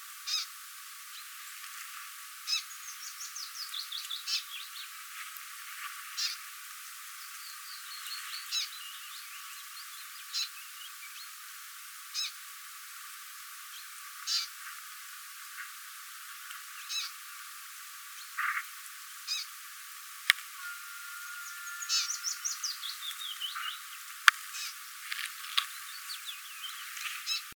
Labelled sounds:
Icterine Warbler (Hippolais icterina)